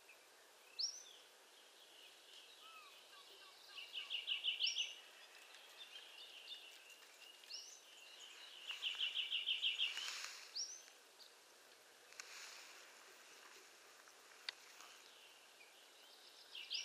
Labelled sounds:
Olive Warbler (Peucedramus taeniatus)